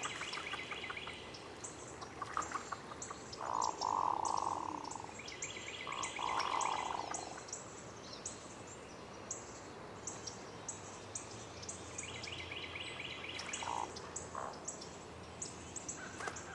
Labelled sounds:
Hooded Merganser (Lophodytes cucullatus)
- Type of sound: call